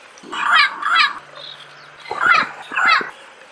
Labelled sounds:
Turquoise-fronted Amazon (Amazona aestiva)
- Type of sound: song
- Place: Reserva do Setor Sítio de Recreio Caraíbas-Goiânia, Goiás, Brazil
- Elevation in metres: 750
- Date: 2019-03-07 18:02